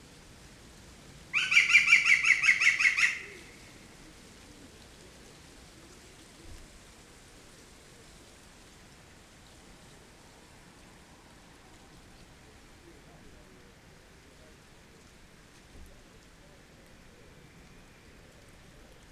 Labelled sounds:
European Green Woodpecker (Picus viridis)
- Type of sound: song